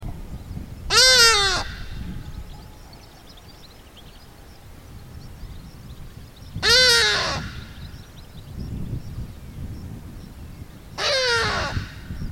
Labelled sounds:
Hadada Ibis (Bostrychia hagedash)
- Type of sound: call
- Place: Nyandarua, Kenya
- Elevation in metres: 2500
- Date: 2016-01-17 10:07
- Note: Bird was feeding near a dam. A photograph is available on Flickr